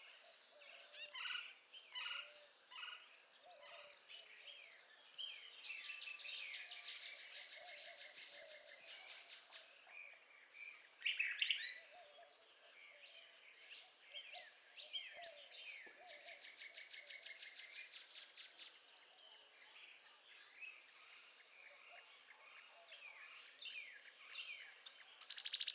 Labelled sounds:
Brown-crested Flycatcher (Myiarchus tyrannulus)
- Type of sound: call